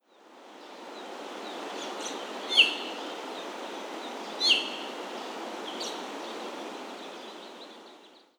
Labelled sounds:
Iiwi (Drepanis coccinea)
- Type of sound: call
- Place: Hosmer Grove, Haleakala N. P., Maui, Hawaiian Is., USA, United States
- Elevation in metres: 2000
- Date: 2016-06-14 07:35